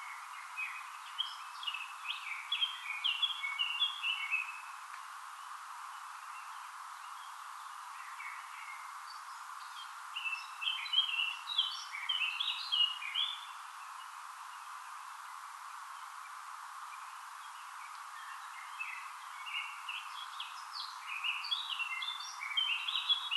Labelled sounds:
Eurasian Blackcap (Sylvia atricapilla)
- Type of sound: song